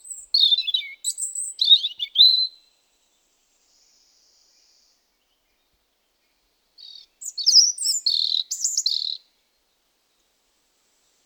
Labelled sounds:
European Robin (Erithacus rubecula)
- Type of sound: song